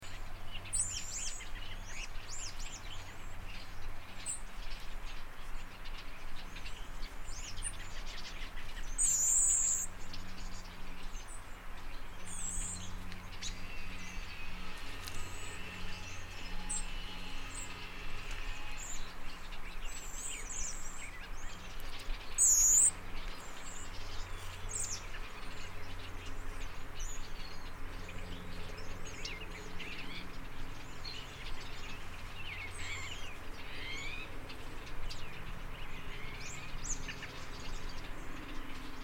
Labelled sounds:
Spotted Towhee (Pipilo maculatus)
- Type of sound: Recorded on a Marantz PMD661 recorder using a Sennheiser ME66 microphone. playback-used:no